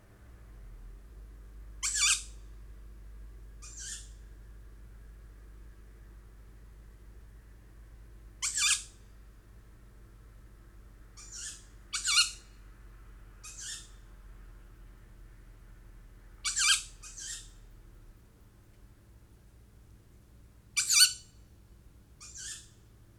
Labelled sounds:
Tawny Owl (Strix aluco)
- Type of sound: begging call